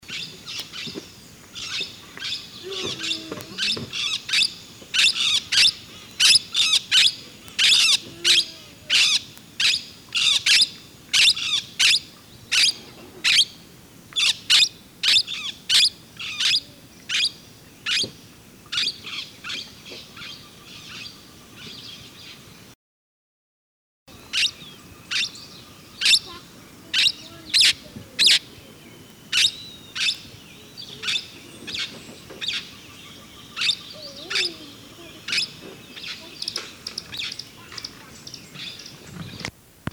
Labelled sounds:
Blue-headed Parrot (Pionus menstruus)
- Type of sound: flight call
- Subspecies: rubrigularis
- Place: Manabí: Río Ayampe, Ecuador
- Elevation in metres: 25
- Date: 1990-11-29 6:05